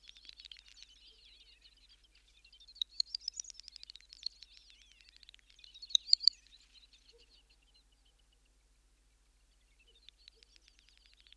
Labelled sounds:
Great Snipe (Gallinago media)